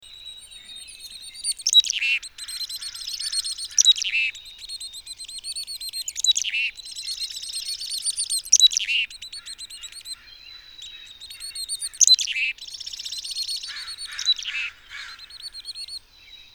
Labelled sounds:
Black-capped Chickadee (Poecile atricapillus)
- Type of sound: call
- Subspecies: occidentalis
- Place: Brier, Snohomish Co., Washington, United States
- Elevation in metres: 100
- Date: 2011-04-23 06:00
- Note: natural vocalization; high pitched agitation calls and gargle calls